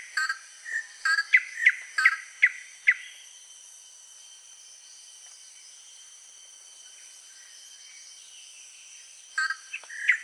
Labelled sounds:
Greater Racket-tailed Drongo (Dicrurus paradiseus)
- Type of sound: call